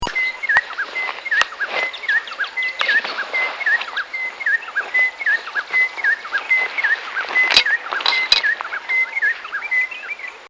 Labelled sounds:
Snowy-crowned Robin-Chat (Cossypha niveicapilla)
- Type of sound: song
- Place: Kibungo area, Rwanda
- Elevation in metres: 1385
- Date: 2010-04-25 10:09